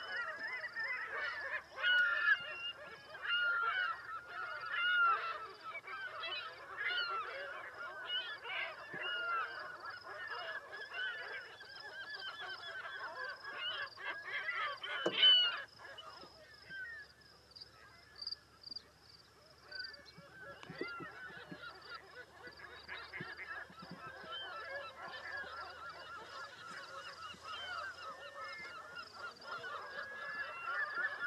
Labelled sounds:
California Gull (Larus californicus)
- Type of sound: call